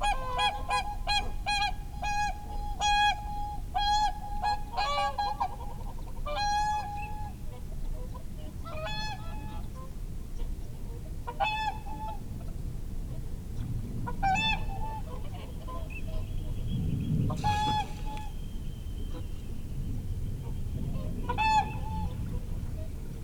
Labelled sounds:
Whooper Swan (Cygnus cygnus)